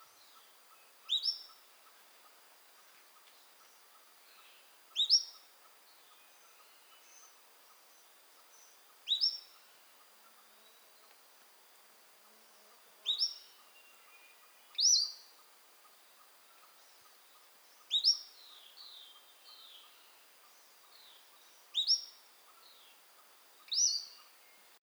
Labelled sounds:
Cordilleran Flycatcher (Empidonax occidentalis)
- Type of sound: song